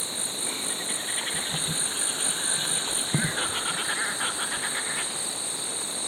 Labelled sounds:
Tropical Shearwater (Puffinus bailloni)
- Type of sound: flight call
- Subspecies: gunax
- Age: adult
- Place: Nusemetu conservation area, Vanuatu
- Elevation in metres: 240
- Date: 2020-11-07 19:30
- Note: Birds calling in flight at night returning to nesting site. One seen briefly in torchlight